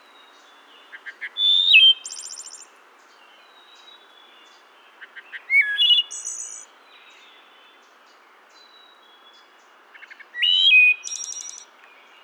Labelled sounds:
Wood Thrush (Hylocichla mustelina)
- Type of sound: song